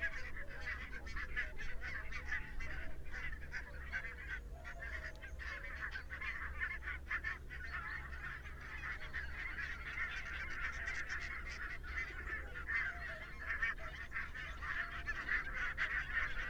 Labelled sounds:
Barnacle Goose (Branta leucopsis)